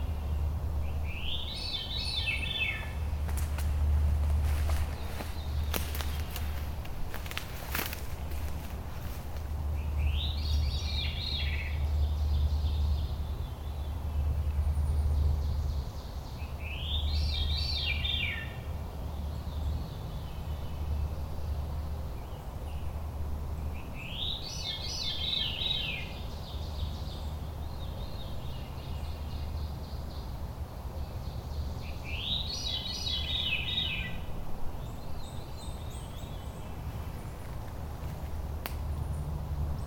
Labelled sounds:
Veery (Catharus fuscescens)
- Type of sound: call, song
- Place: Sharon, Norfolk County, Massachusetts, United States
- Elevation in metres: 120
- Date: 2018-05-23 06:00